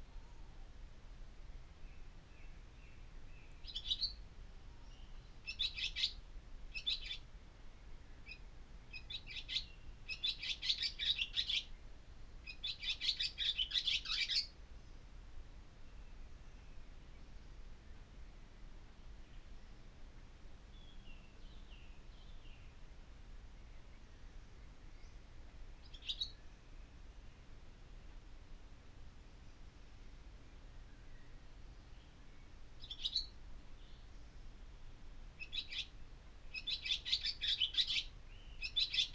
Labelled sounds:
Barn Swallow (Hirundo rustica)